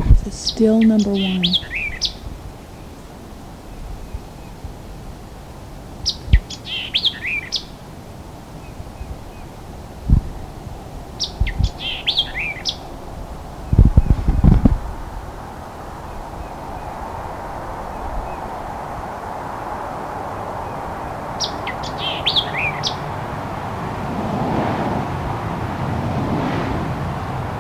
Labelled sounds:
White-eyed Vireo (Vireo griseus)
- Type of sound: song